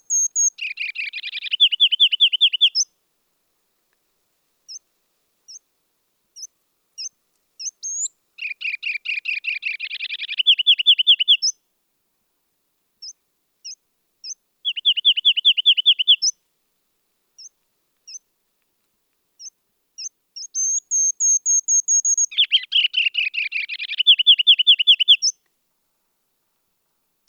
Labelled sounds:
Ruby-crowned Kinglet (Corthylio calendula)